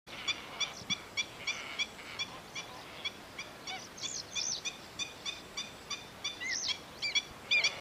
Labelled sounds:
Western Yellow Wagtail (Motacilla flava)
- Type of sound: call
- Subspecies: iberiae
- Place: brazo del este, sevilla, andalucía, Spain
- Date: 2015-08-01
- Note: El ecosistema consiste en un mosaico de cultivos de arroz y su sistema de irrigación consistente en una serie de canales cubiertos de vegetación palustre y con una gran diversidad faunística. También hay zonas áridas y eriales